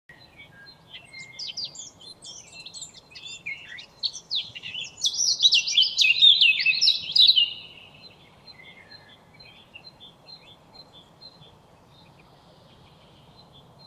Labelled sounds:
Eurasian Blackcap (Sylvia atricapilla)
- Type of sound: song
- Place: Oder-Spree (near Spreenhagen), Brandenburg, Germany
- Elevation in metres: 40
- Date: 2016-05-08 06:55